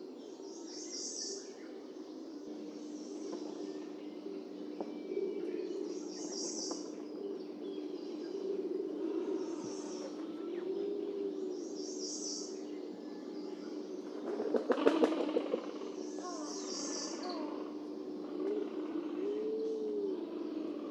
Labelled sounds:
Japanese Wood Pigeon (Columba janthina)